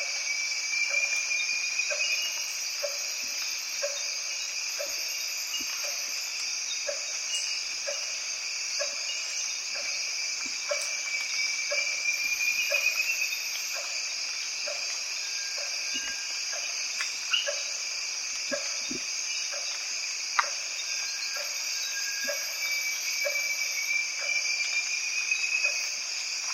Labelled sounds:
Curve-billed Scythebill (Campylorhamphus procurvoides)
- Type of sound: song